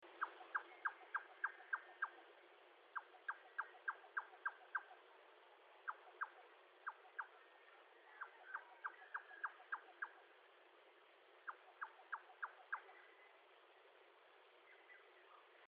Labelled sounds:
Jungle Nightjar (Caprimulgus indicus)
- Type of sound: call
- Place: Khotigao, Uttara Kannada, Goa, India
- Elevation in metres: 110
- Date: 2013-11-21 18:00